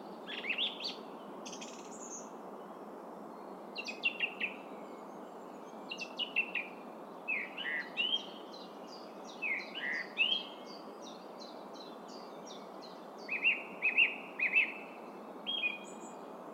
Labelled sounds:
Song Thrush (Turdus philomelos)
- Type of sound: song